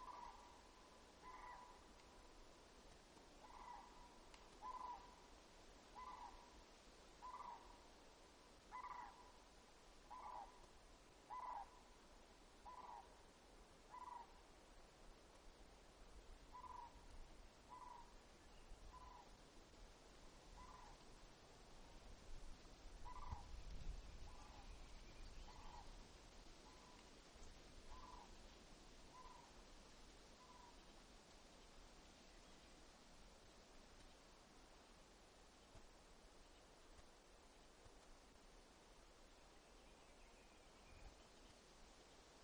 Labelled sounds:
Sandhill Crane (Antigone canadensis)
- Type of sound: call